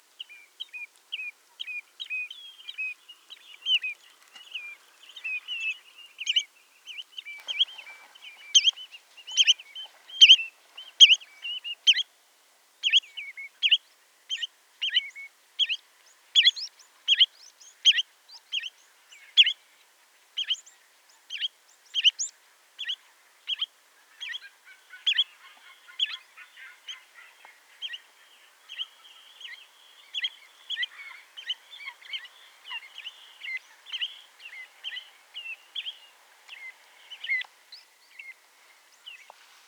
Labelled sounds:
Spotted Redshank (Tringa erythropus)
- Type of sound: call, flight call
- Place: Saint-Quentin-en-Tourmont, Somme, Hauts-de-France, France
- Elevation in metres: 10
- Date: 2019-01-01 13:00
- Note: Common Redschank at the beginning